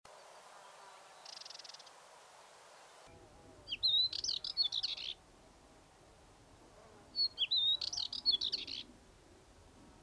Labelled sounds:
Spectacled Warbler (Curruca conspicillata)
- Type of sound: call, song
- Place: Cortes do Meio, Covilhã, Castelo Branco, Portugal
- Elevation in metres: 1600
- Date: 2014-05-18 10:00